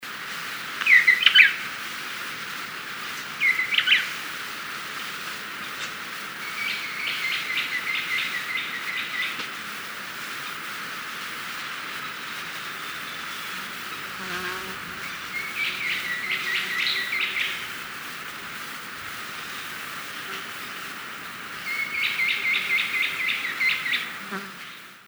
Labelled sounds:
Wied's Tyrant-Manakin (Neopelma aurifrons)
- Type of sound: call, song
- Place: Reserva Biológica A. Ruschi, ES, Brazil
- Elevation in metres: 750
- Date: 1998-10-28 10:13